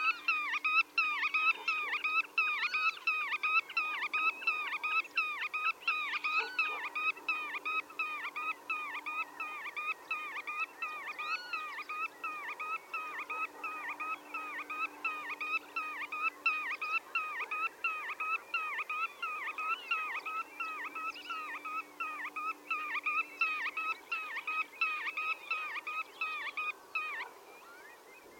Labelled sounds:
Black-tailed Godwit (Limosa limosa)
- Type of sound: song